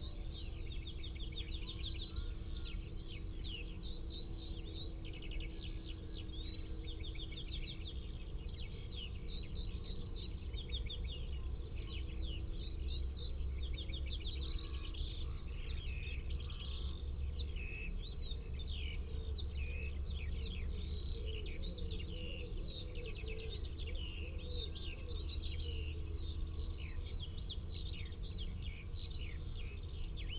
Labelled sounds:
Eurasian Skylark (Alauda arvensis)
- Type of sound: song